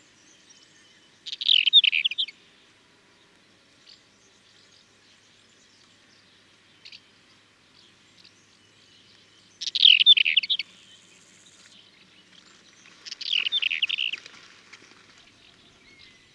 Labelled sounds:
Western Black-eared Wheatear (Oenanthe hispanica)
- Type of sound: song
- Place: Zaragoza (near Juslibol), Zaragoza, Aragon, Spain
- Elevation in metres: 220
- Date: 2022-05-23 15:00